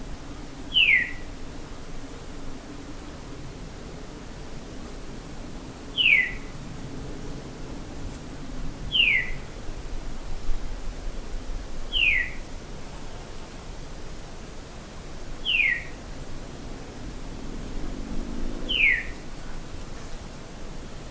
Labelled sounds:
Veery (Catharus fuscescens)
- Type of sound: call